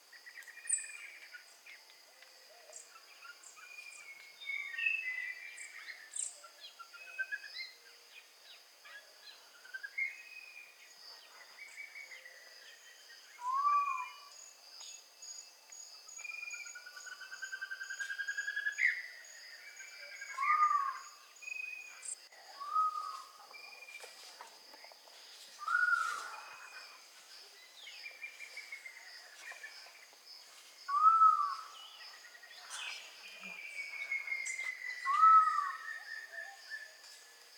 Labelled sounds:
Screaming Piha (Lipaugus vociferans)